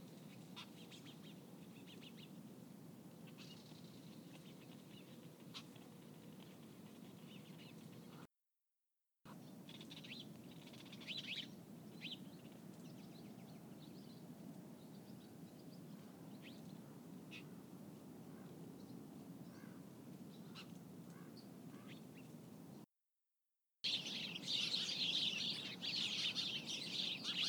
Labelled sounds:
House Sparrow (Passer domesticus)
- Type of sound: call, flight call, song
- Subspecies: domesticus
- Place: Arcata, Humboldt County, California, United States
- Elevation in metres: 10
- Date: 2015-08-30 06:36